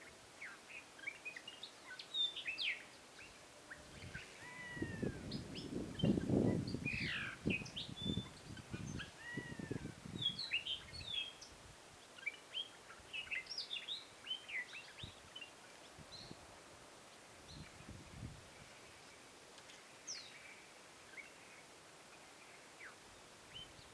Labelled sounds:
Arabian Golden-winged Grosbeak (Rhynchostruthus percivali)
- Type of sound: call, song
- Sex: male
- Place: Al Bahah, Al Mandaq, Al Bahah Province, Saudi Arabia
- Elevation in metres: 2100
- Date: 2021-09-24 10:30
- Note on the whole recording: One of our party thought she saw a grosbeak, which set us to searching the area. Shortly after I detected unfamiliar singing from inside a tall tree. There were Yemen Linnet in the area; however, I've never heard anything similar from the linnets, which tend to be faster and more frenetic in their phrasing. A short time later we located a male grosbeak at the top of a dead juniper, which I believe I recorded calling/singing from inside a stand of trees just after it flew out of view